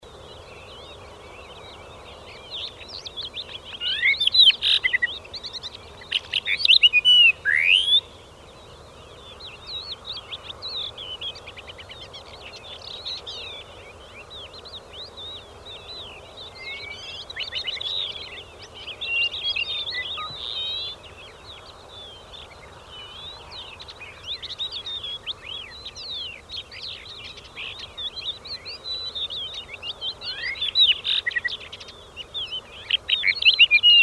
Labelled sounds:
Dupont's Lark (Chersophilus duponti)
- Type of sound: song
- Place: Alfés, el Segrià, Catalunya, Spain
- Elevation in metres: 220
- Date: 2023-03-18 06:30
- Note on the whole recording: At the beginning wing beats, very soft almost inaudible